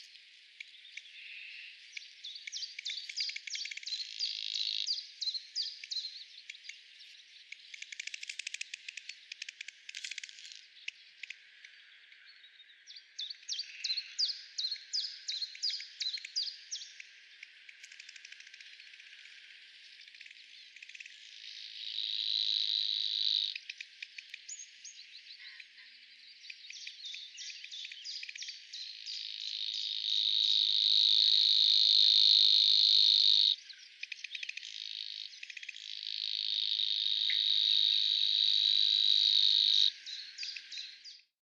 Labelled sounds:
Savi's Warbler (Locustella luscinioides)
- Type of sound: song